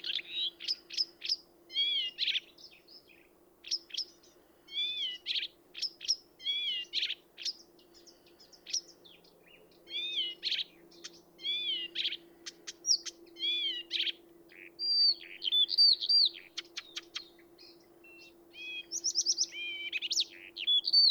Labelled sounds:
Blyth's Reed Warbler (Acrocephalus dumetorum)
- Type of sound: song